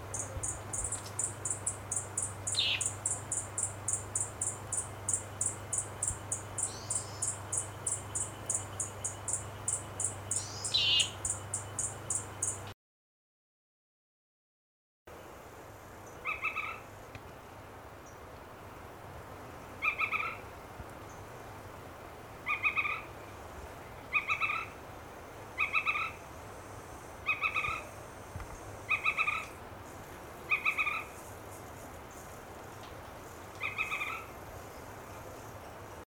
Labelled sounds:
Unicolored Tapaculo (Scytalopus unicolor)